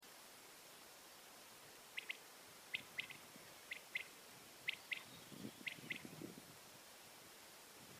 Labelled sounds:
Common Quail (Coturnix coturnix)
- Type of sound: song
- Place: Kolås, Norway
- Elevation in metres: 100
- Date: 2012-06-22 05:45